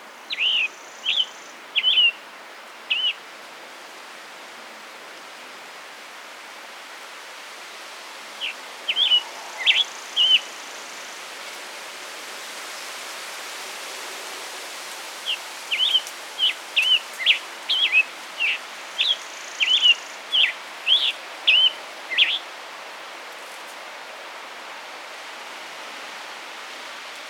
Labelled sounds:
Scarlet Tanager (Piranga olivacea)
- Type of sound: song